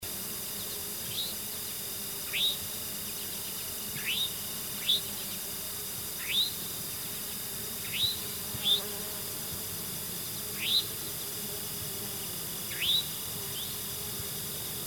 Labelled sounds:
Eastern Towhee (Pipilo erythrophthalmus)
- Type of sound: call
- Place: New York: Arnot Forest--Irish Hill, 2.6 km E Cayuta, United States
- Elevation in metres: 585
- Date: 2017-09-16 09:02
- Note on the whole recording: two birds, probably adult with young